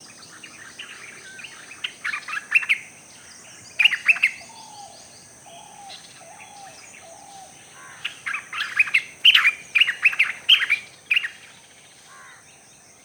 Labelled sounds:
White-browed Bulbul (Pycnonotus luteolus)
- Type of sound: song
- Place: Tangalle, Hambantota, Southern Province, Sri Lanka
- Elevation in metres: 0
- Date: 2015-01-23 06:00